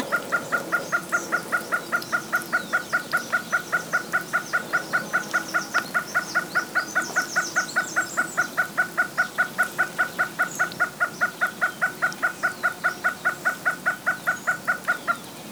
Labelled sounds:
Utcubamba Tapaculo (Scytalopus intermedius)
- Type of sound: song
- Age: adult
- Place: Cresta San Lorenzo, Amazonas, Peru
- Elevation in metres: 3100
- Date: 2022-11-17 08:45